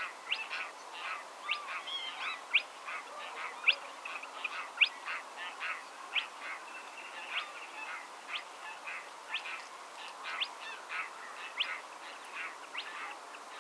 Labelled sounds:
Spotted Crake (Porzana porzana)
- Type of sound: song